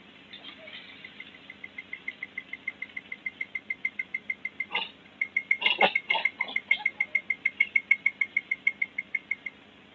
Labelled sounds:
Crested Honey Buzzard (Pernis ptilorhynchus)
- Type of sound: call
- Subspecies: orientalis
- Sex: female
- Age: adult
- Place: Northern Taiwan, Taiwan
- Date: 2021-07-01 12:57